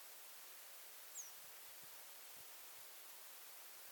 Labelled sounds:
Common Reed Bunting (Emberiza schoeniclus)
- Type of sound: nocturnal flight call
- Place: Leucate, Aude, Occitanie, France
- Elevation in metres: 0
- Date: 2020-03-14 05:00
- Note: Recorded with an audiomoth